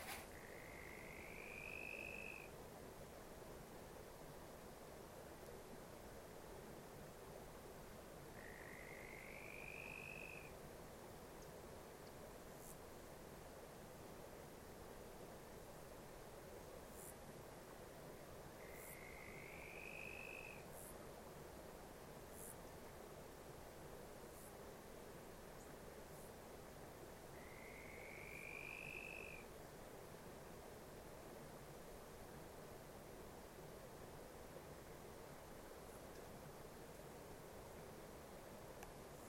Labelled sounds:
Stripe-headed Antpitta (Grallaria andicolus)
- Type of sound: song
- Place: visitor centre, Llanganuco sector, P. N. Huascaran, Ancash, Peru
- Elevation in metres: 3900
- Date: 2012-06-30 18:05
- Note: After playback. Distance to mic. 8m. Same individual as call recording